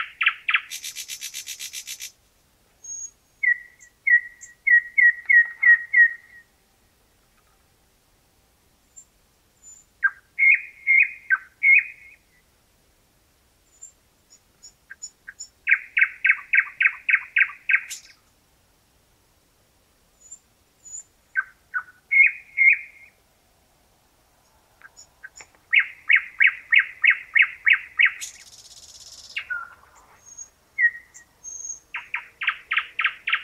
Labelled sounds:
Thrush Nightingale (Luscinia luscinia)
- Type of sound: song